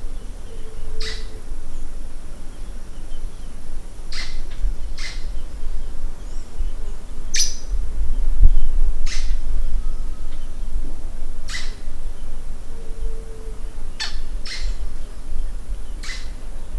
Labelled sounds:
Black-headed Saltator (Saltator atriceps)